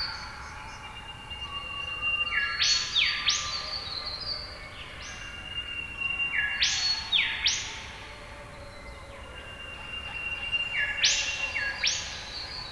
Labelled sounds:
Australian Golden Whistler (Pachycephala pectoralis)
- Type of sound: dawn song